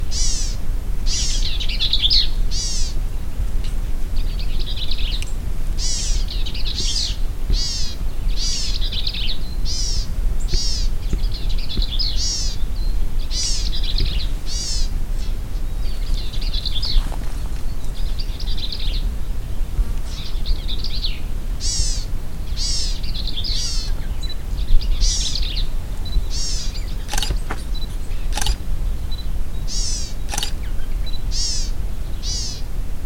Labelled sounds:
Black-capped Gnatcatcher (Polioptila nigriceps)
- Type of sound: call
- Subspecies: restricta
- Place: Florida Canyon Corral, United States
- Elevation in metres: 1180
- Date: 2011-04-21 07:50
- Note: female in response to playback